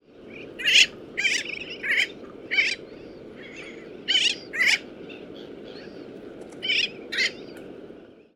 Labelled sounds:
Sooty Tern (Onychoprion fuscatus)
- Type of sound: flight call
- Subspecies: oahuensis
- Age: adult
- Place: Hikueru, Îles Tuamotu, Îles Tuamotu-Gambier, France
- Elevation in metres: -150
- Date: 2021-01-25 16:00